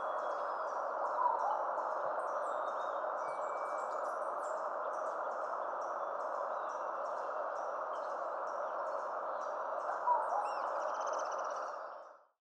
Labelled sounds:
Ruddy Pigeon (Patagioenas subvinacea)
- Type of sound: song